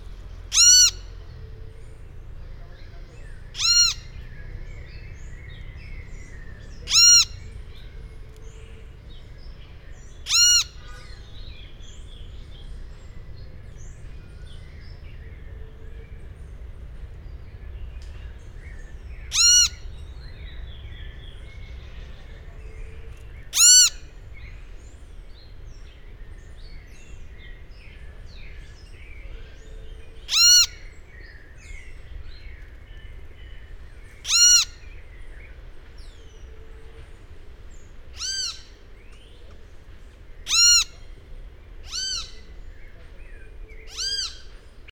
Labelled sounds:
Great Kiskadee (Pitangus sulphuratus)
- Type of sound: call